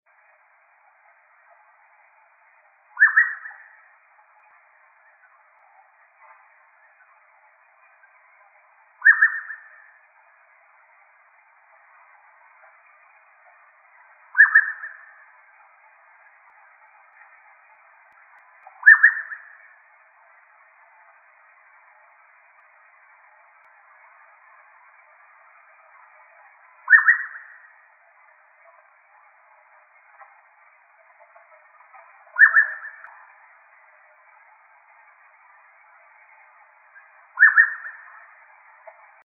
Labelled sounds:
Grey-sided Scimitar Babbler (Erythrogenys swinhoei)
- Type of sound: call
- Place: Nanling NNR, Shaoguan Shi, Guangdong Sheng, China
- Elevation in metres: 950
- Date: 2020-06-07 08:00